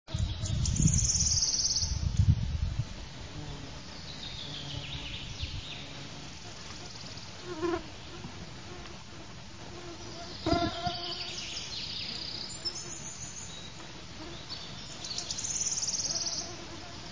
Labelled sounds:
Wood Warbler (Phylloscopus sibilatrix)
- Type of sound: song
- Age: adult
- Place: Filistovo, Poddorsky District, Novgorod Oblast, Russian Federation
- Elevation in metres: 100
- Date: 2022-06-07 11:57